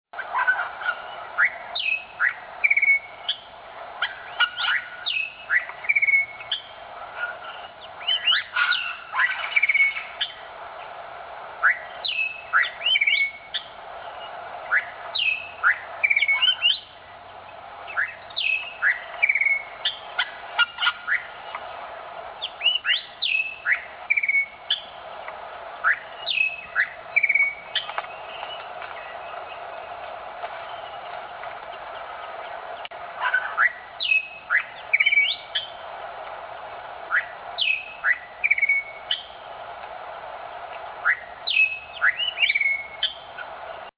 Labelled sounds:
White-bellied Whipbird (Psophodes leucogaster)
- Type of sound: call
- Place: Lincoln National Park, Australia
- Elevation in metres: 20
- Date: 2008-02-11 07:00
- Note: A bird calling in early morning. Beginning of Investigator trail